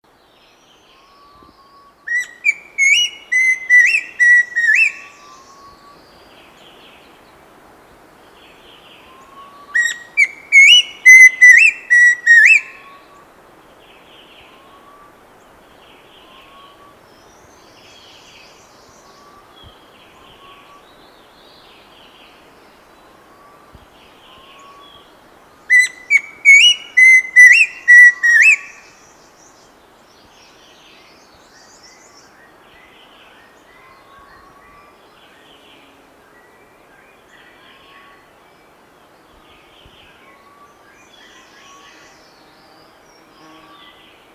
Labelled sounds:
Spotted Laughingthrush (Ianthocincla ocellata)
- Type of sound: song
- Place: Singhalila NP, Darjeeling, India
- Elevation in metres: 3000
- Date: 2009-05-04